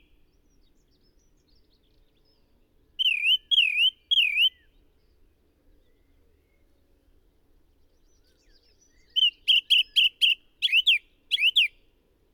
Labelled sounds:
Song Thrush (Turdus philomelos)
- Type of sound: song